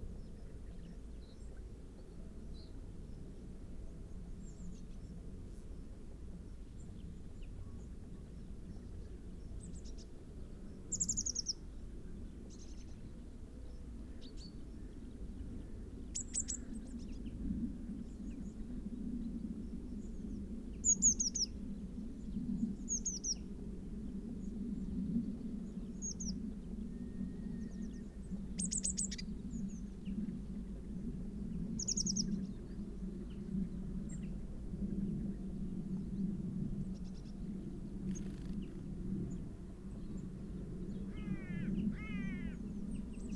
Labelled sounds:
Eurasian Blue Tit (Cyanistes caeruleus)
- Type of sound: call